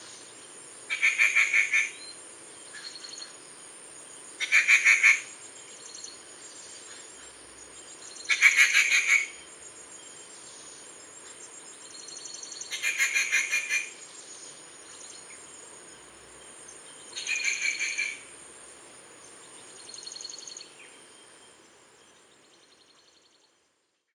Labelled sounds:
Rufous Treepie (Dendrocitta vagabunda)
- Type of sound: call